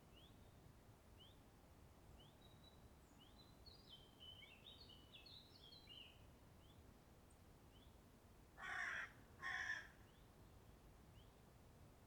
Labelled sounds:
Carrion Crow (Corvus corone)
- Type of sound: call